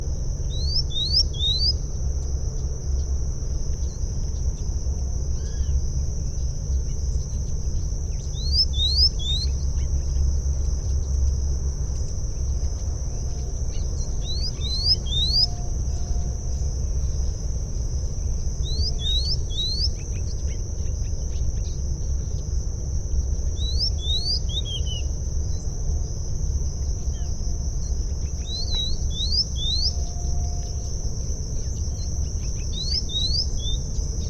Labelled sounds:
Morelet's Seedeater (Sporophila morelleti)
- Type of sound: song
- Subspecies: morelleti
- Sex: male
- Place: Minatitlan, refineria de SAnta Alejandrina, Veracruz, Mexico
- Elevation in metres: 40
- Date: 2015-12-09 09:30